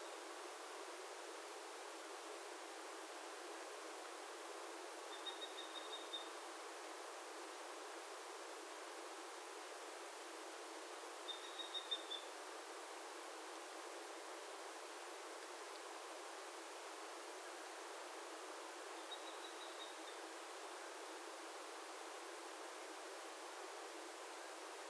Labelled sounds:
Common Kestrel (Falco tinnunculus)
- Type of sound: call